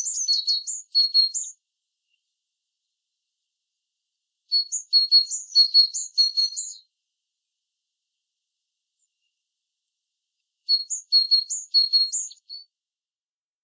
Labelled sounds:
Great Tit (Parus major)
- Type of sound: song